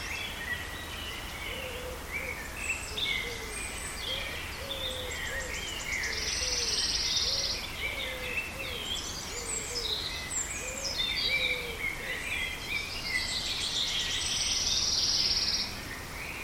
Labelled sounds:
Wood Warbler (Phylloscopus sibilatrix)
- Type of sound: song